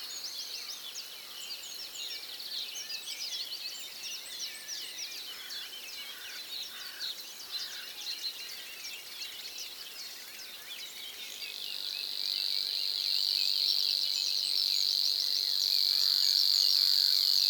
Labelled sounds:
Savi's Warbler (Locustella luscinioides)